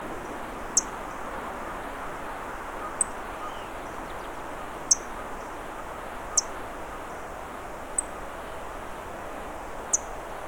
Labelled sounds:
Yellow-eyed Junco (Junco phaeonotus)
- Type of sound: call
- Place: San Antonio de las Alanzas, Coahuila, Mexico
- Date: 2000-05-31 08:00
- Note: ID certainty 100%. (Archiv. tape 101 side B track 25 seq. A)